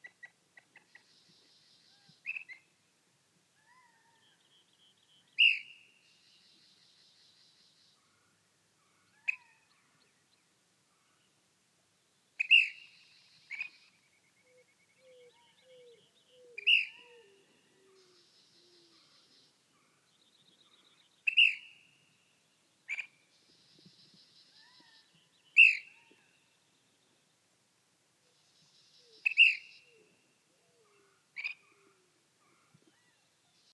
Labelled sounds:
Greater Roadrunner (Geococcyx californianus)
- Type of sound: song